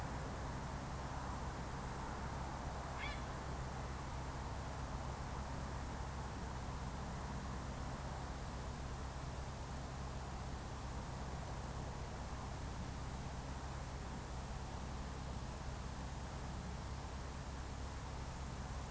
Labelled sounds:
Grey Heron (Ardea cinerea)
- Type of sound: call, flight call, nocturnal flight call
- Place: Aichtal nocmig, Stuttgart, Baden-Württemberg, Germany
- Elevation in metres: 380
- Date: 2023-08-21 20:30